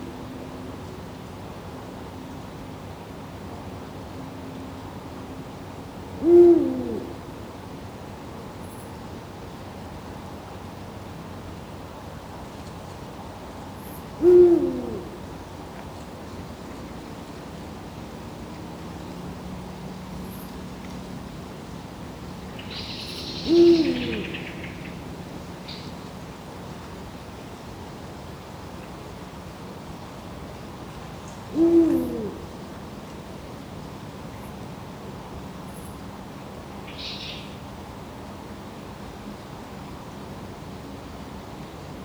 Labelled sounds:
Eurasian Eagle-Owl (Bubo bubo)
- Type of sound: song